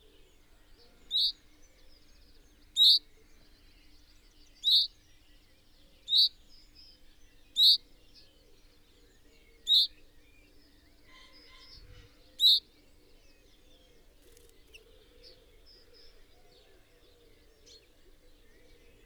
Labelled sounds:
Common Chaffinch (Fringilla coelebs)
- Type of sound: call
- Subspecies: coelebs
- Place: Ryedale District (near Weaverthorpe), North Yorkshire, England, United Kingdom
- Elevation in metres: 110
- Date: 2021-05-16 05:17